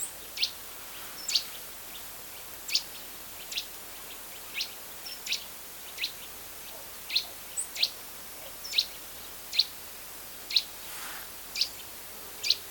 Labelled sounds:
Eurasian Nuthatch (Sitta europaea)
- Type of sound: call
- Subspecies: hispaniensis
- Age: adult
- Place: Embalse de Ahigal (near Ahigal), Cáceres, Extremadura, Spain
- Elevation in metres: 380
- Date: 2021-07-17 08:30